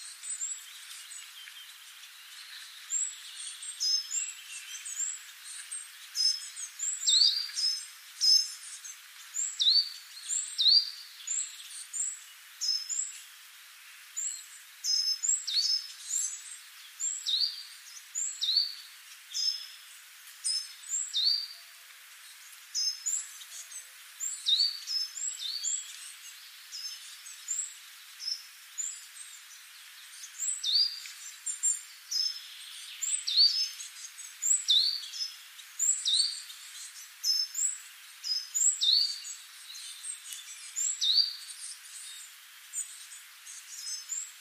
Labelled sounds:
Coal Tit (Periparus ater)
- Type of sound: call